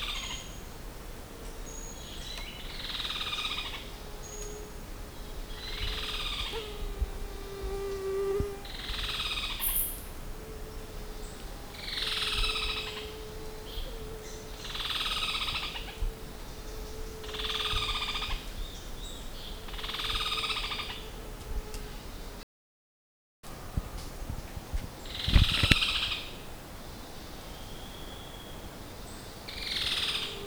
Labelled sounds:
Buff-throated Foliage-gleaner (Automolus ochrolaemus)
- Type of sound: song